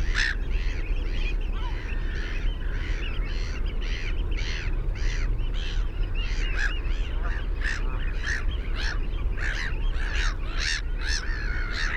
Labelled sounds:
Black-headed Gull (Chroicocephalus ridibundus)